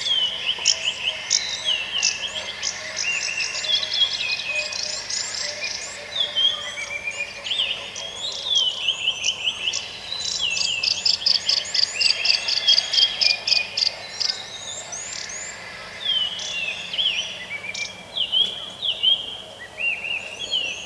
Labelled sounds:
Bearded Scrub Robin (Cercotrichas quadrivirgata)
- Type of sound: song